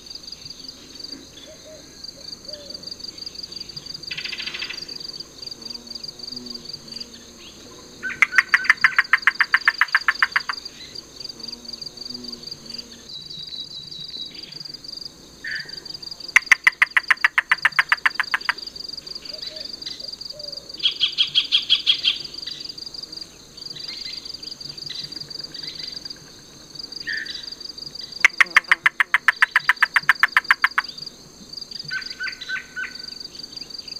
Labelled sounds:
Yellow-billed Cuckoo (Coccyzus americanus)
- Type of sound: call